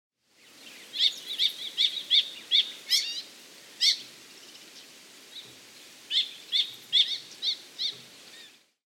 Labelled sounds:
White-breasted Woodswallow (Artamus leucorynchus)
- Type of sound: call
- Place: Longreach, Queensland, Australia
- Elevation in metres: 190
- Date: 2013-04-02 16:30